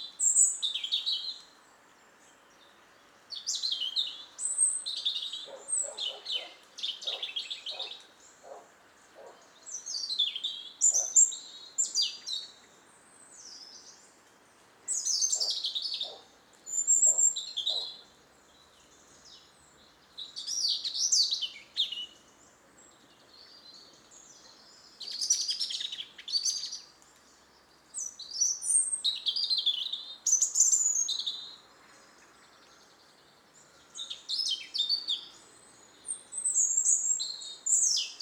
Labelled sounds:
European Robin (Erithacus rubecula)
- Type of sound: song